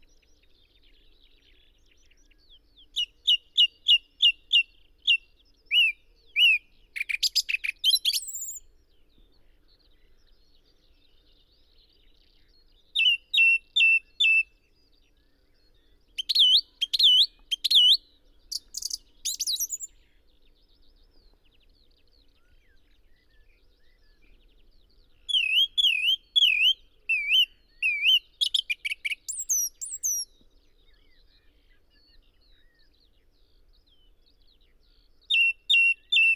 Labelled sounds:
Song Thrush (Turdus philomelos)
- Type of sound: song